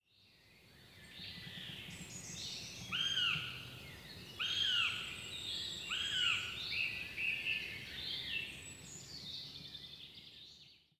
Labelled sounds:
Northern Goshawk (Accipiter gentilis)
- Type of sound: call, wailing call
- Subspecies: gentilis
- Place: Naturpark Stromberg-Heuchelberg, Baden-Württemberg, Germany
- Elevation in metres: 400
- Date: 2020-05-17 07:22